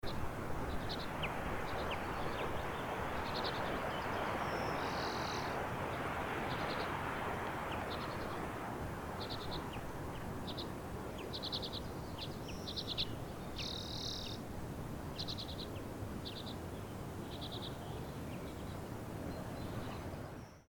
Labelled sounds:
Common Redpoll (Acanthis flammea)
- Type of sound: flight call
- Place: Helsinki, Santahamina, Finland
- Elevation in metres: 10
- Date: 2022-05-15 07:07